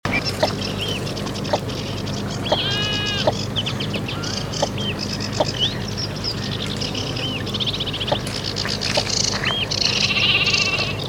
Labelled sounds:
Northern Shoveler (Spatula clypeata)
- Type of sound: alarm call, call
- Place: Diùranais, Cataibh, Na Gàidhealtachd, Scotland, United Kingdom
- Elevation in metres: 30
- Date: 2021-05-16 19:57